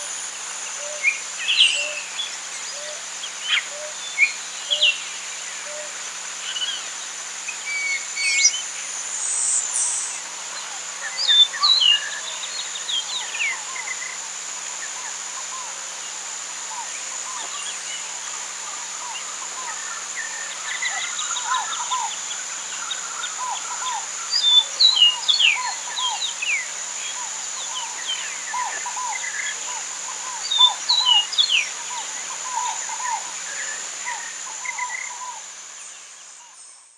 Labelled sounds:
Eastern Meadowlark (Sturnella magna)
- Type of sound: song